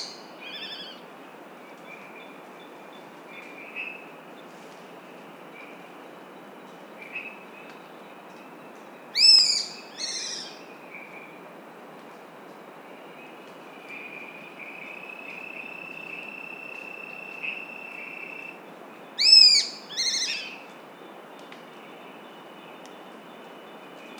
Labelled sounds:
Javan Scops Owl (Otus angelinae)